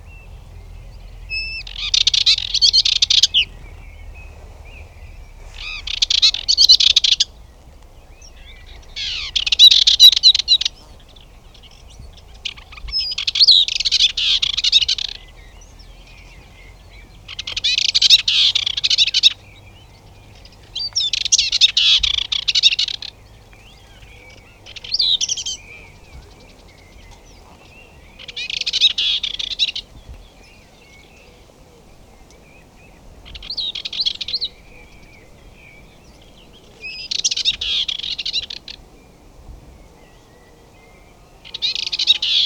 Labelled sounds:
Dartford Warbler (Curruca undata)
- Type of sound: song